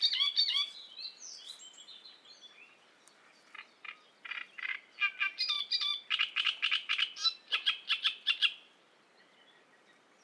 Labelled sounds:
Great Reed Warbler (Acrocephalus arundinaceus)
- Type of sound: song